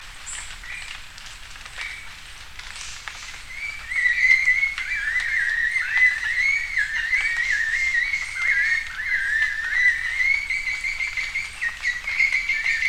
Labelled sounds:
Blue-bellied Parrot (Triclaria malachitacea)
- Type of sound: call
- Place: Ubatuba - Folha Seca road, Sao Paulo, Brazil
- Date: 2004-07-23 08:15
- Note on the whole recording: ID certainty 100%. (Archiv. tape 321 side B track 29 seq. A)